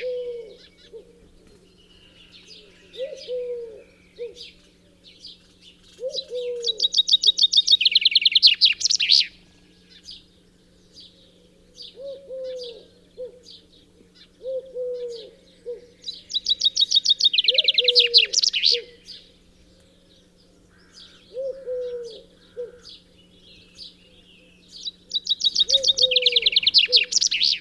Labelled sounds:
Common Chaffinch (Fringilla coelebs)
- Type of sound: song